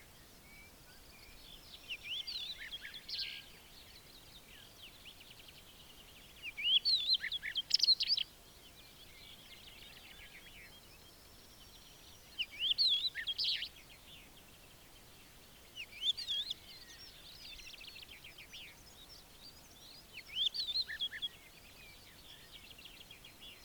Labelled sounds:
Northern Wheatear (Oenanthe oenanthe)
- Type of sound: song